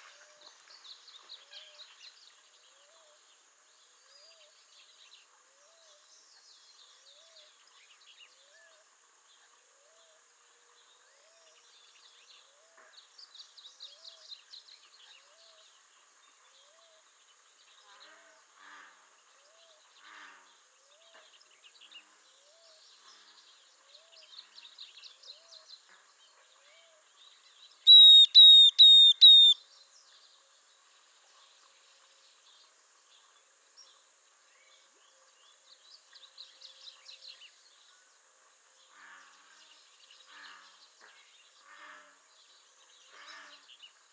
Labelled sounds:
Northern Beardless Tyrannulet (Camptostoma imberbe)